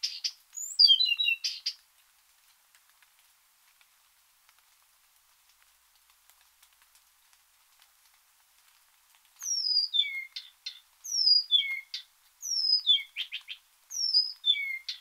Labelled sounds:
Blyth's Reed Warbler (Acrocephalus dumetorum)